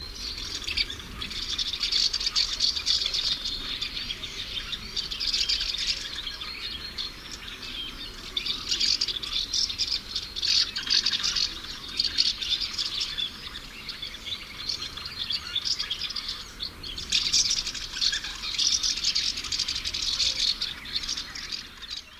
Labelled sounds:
Common House Martin (Delichon urbicum)
- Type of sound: song
- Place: Białowieża, Podlaskie Voivodeship, Poland
- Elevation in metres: 150
- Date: 2011-05-21 07:00